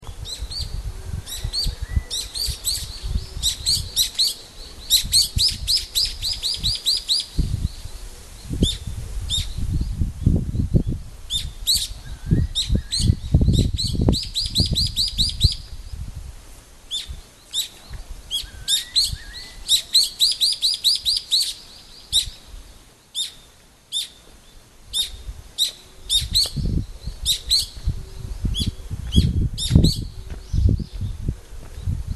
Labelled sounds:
Brown-eared Bulbul (Hypsipetes amaurotis)
- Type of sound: call
- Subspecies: amaurotis
- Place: Gakhwa Reservoir, Gakhwa-dong, Gwangju, South Korea
- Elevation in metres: 150
- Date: 2014-05-25 08:30